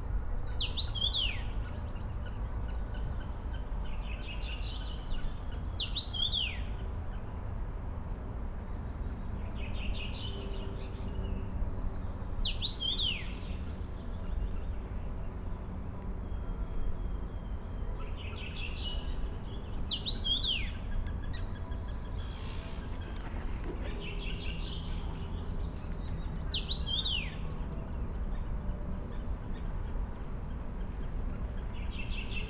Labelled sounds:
Common Rosefinch (Carpodacus erythrinus)
- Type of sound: song